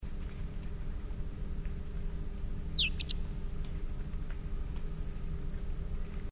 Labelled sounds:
Lapland Longspur (Calcarius lapponicus)
- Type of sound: nocturnal flight call
- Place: Nationalparkzentrum Wattenmeer (near Cuxhaven), Niedersachsen, Germany
- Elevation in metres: 10
- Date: 2023-10-09 02:15